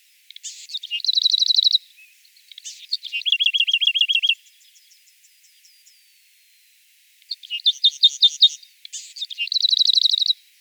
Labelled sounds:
Grass Wren (Cistothorus platensis)
- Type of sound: song